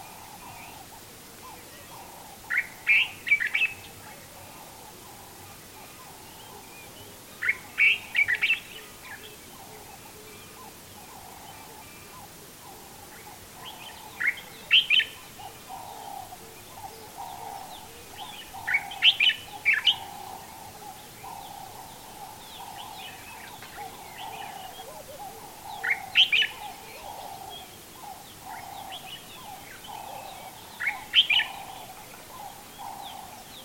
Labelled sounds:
African Red-eyed Bulbul (Pycnonotus nigricans)
- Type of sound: song